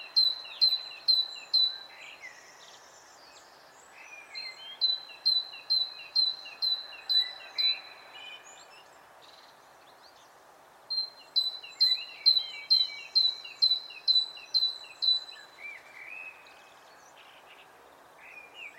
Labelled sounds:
Great Tit (Parus major)